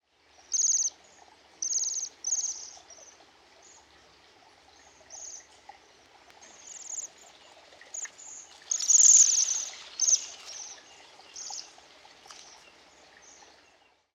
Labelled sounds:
Bohemian Waxwing (Bombycilla garrulus)
- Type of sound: call
- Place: Baggböle, Umeå, Västerbottens län, Sweden
- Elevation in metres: 10
- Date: 2022-11-15 13:00